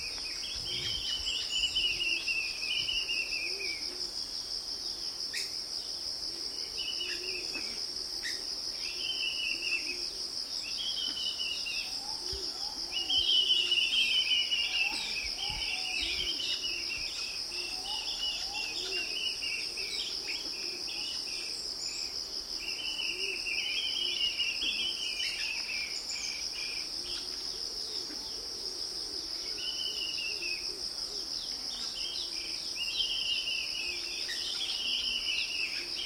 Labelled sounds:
Little Bronze Cuckoo (Chrysococcyx minutillus)
- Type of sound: call
- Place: Mt Taur, Romang Island, Maluku Barat Daya, Maluku, Indonesia
- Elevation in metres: 400
- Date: 2010-10-15 09:00
- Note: 3 birds chasing each other and calling constantly